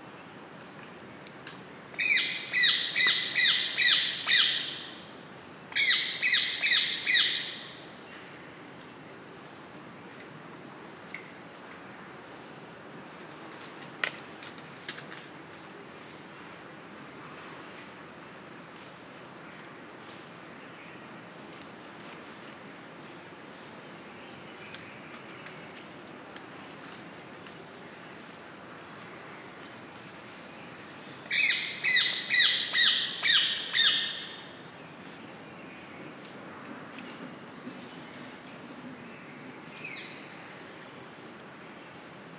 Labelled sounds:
Rose-ringed Parakeet (Psittacula krameri)
- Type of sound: call